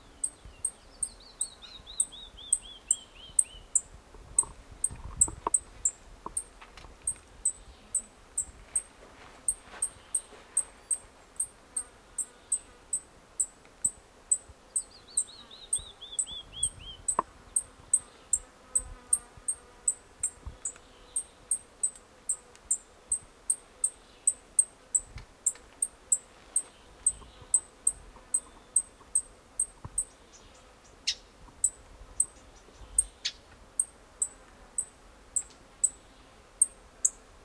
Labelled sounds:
Five-striped Sparrow (Amphispizopsis quinquestriata)
- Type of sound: alarm call
- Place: Chino Canyon, Santa Rita Mnts., Arizona, United States
- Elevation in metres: 1150
- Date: 2015-03-30 09:30
- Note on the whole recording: Circled observer following brief playback of song